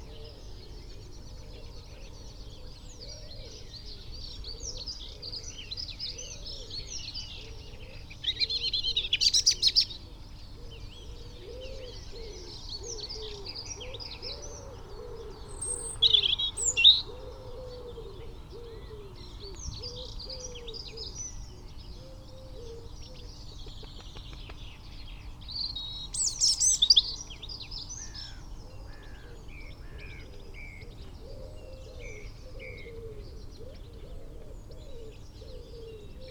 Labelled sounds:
European Robin (Erithacus rubecula)
- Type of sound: song